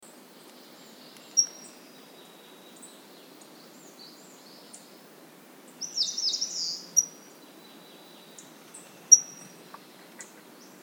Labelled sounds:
Pale-legged Leaf Warbler (Phylloscopus tenellipes)
- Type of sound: call
- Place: Maoershan (nr Forest Research Station), Heilongjiang Province, China
- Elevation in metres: 360
- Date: 2012-07-13 06:10